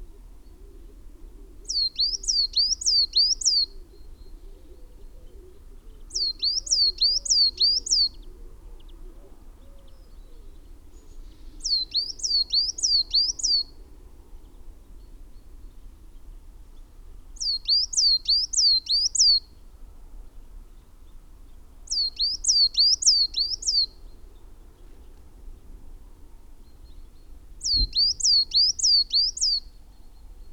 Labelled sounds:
Coal Tit (Periparus ater)
- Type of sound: song